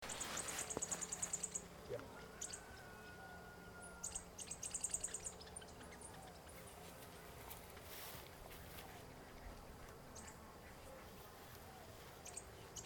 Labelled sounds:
Stripe-headed Sparrow (Peucaea ruficauda)
- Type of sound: song
- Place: San Antonio de Oriente, Departamento de Francisco Morazán, Honduras
- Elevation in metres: 750
- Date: 2016-12-29 08:30
- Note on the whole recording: Recording unmodified except for some interference that was spliced out. Habitat was dry scrub/shrub forest with scattered homesteads